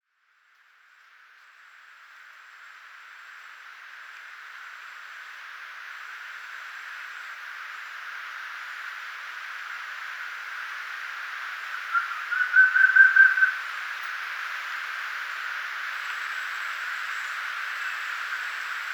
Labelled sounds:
Thicket Antpitta (Hylopezus dives)
- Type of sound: song
- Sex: male
- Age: adult
- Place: Bahía Solano, Choco, Colombia
- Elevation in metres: 120
- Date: 2022-07-20 08:08